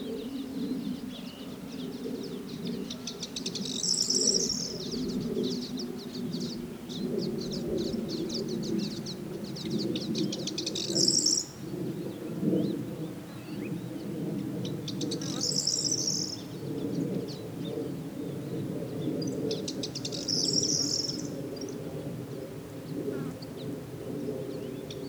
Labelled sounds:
Corn Bunting (Emberiza calandra)
- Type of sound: song